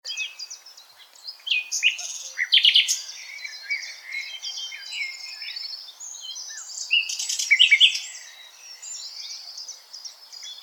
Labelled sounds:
Common Nightingale (Luscinia megarhynchos)
- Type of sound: song
- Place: Geel, Antwerpen, Vlaanderen, Belgium
- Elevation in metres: 20
- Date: 2018-04-16 07:00